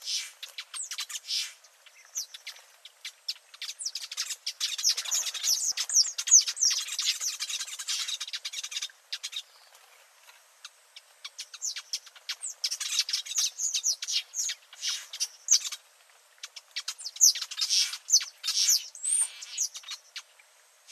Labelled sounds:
Black-headed Weaver (Ploceus melanocephalus)